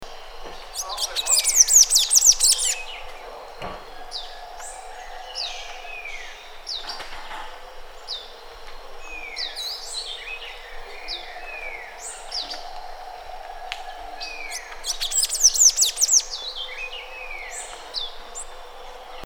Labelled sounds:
Palm Tanager (Thraupis palmarum)
- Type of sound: canto
- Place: FLONA de Carajás, Parauapebas-PA, Pará, Brazil
- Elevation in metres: 400
- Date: 2014-07-17 06:50